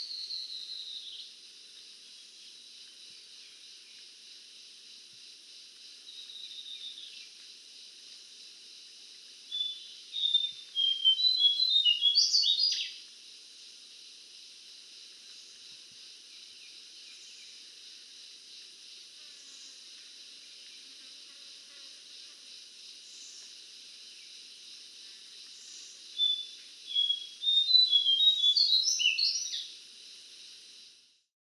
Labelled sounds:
Lesser Shortwing (Brachypteryx leucophris)
- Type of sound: song